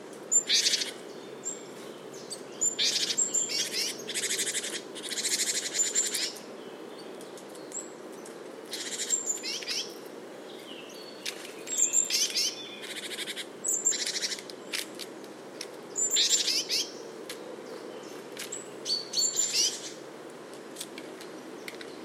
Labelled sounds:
Great Tit (Parus major)